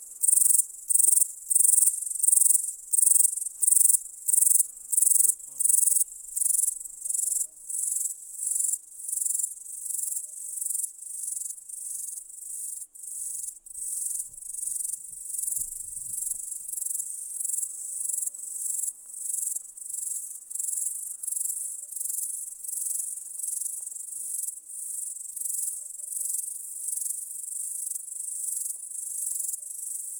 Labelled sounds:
Calabrian Green Bush-cricket (Tettigonia silana)
- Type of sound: calling song